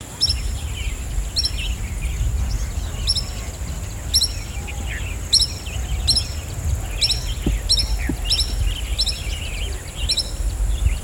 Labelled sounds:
Pied Kingfisher (Ceryle rudis)
- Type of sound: call, song
- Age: adult
- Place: Kattankulathur, Kanchipuram, Tamil Nadu, India
- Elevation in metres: 50
- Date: 2020-10-17 15:00